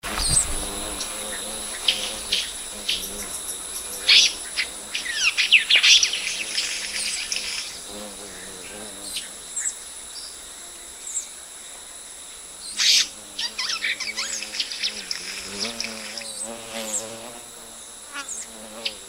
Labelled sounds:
Blue-billed Malimbe (Malimbus nitens)
- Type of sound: call, song
- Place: N16 between Ekondo Titi and Mundemba, Cameroon
- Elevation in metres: 100
- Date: 2012-03-28
- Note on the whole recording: Two birds in thick secondary forest understory next to the road, plus a rather annoying bee